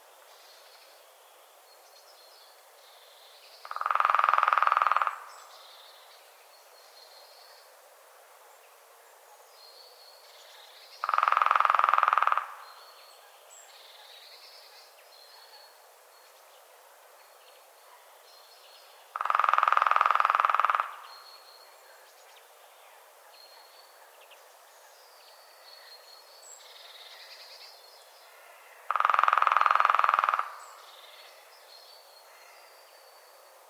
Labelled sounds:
Lesser Spotted Woodpecker (Dryobates minor)
- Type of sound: drumming